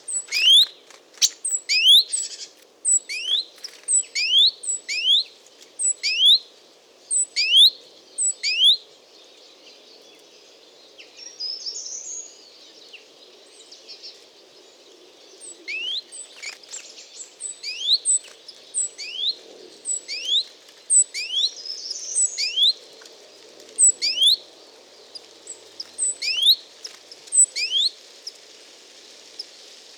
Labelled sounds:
Great Tit (Parus major)
- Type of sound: alarm call, call, trsyllabic
- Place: Moisson, Yvelines, Île-de-France, France
- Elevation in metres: 30
- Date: 2021-03-07 08:00